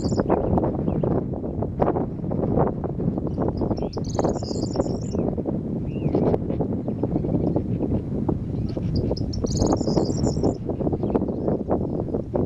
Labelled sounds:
Corn Bunting (Emberiza calandra)
- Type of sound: song